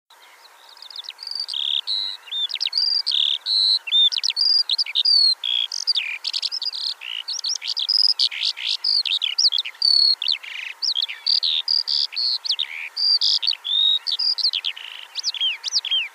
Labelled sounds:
Eurasian Skylark (Alauda arvensis)
- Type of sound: song
- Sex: male
- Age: adult
- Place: Eempolder, Netherlands
- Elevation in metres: 0
- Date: 2010-03-17